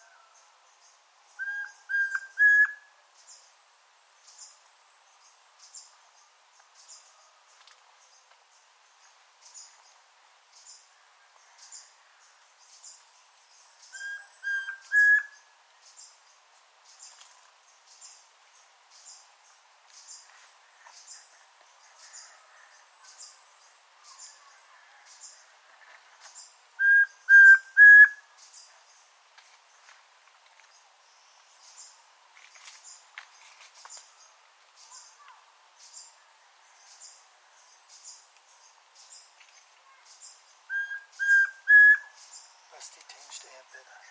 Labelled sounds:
Rusty-tinged Antpitta (Grallaria przewalskii)
- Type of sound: song
- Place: Rio Chido Trail, San Lorenzo, Peru
- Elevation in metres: 3000
- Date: 2015-06-18 07:30